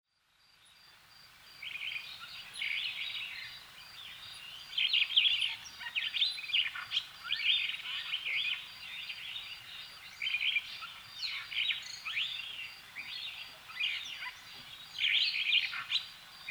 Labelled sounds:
Superb Starling (Lamprotornis superbus)
- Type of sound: call
- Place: Tarangire National Park, Manyara, Tanzania
- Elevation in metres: 1200
- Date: 2011-11-12 06:05
- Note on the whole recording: Many individuals vocalizing. Habitat: savannah